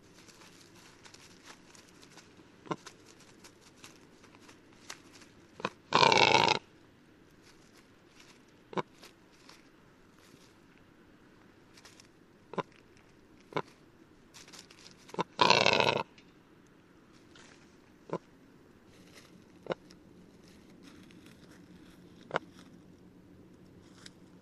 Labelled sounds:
Western Capercaillie (Tetrao urogallus)
- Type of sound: Display